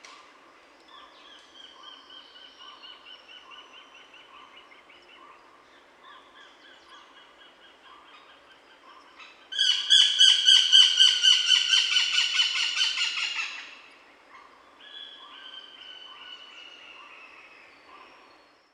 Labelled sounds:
Bay Woodpecker (Blythipicus pyrrhotis)
- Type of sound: song